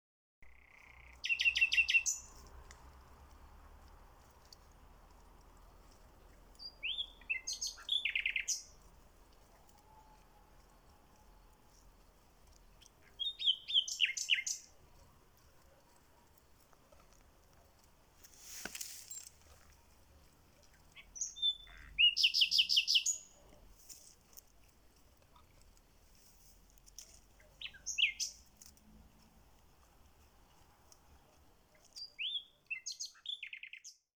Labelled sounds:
Common Nightingale (Luscinia megarhynchos)
- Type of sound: song
- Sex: male
- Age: adult
- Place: Cercal do Alentejo (near Cercal), Santiago do Cacém, Setúbal, Portugal
- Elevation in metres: 150
- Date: 2021-04-09 23:48
- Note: Night singing